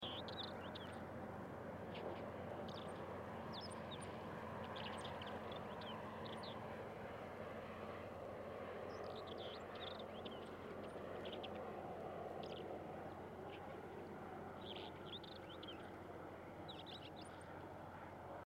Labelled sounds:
Isabelline Wheatear (Oenanthe isabellina)
- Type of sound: song
- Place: Al Madinah Province, Saudi Arabia
- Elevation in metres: 30
- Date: 2018-11-09 06:00